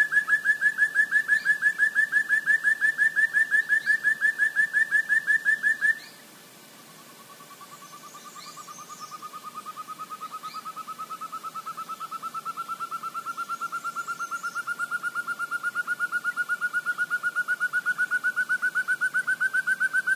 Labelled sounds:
Barred Antthrush (Chamaeza mollissima)
- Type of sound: song